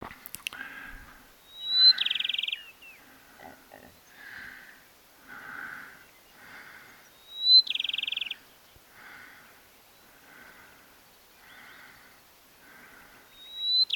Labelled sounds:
African Rock Pipit (Anthus crenatus)
- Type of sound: song
- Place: Zeekoegat mountain, Rouville, Free State, South Africa
- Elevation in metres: 1500
- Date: 2022-04-26 09:30